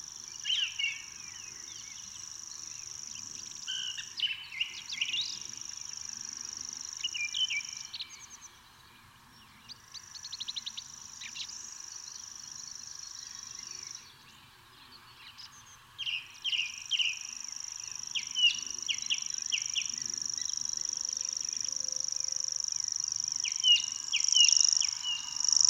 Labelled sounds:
Song Thrush (Turdus philomelos)
- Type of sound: song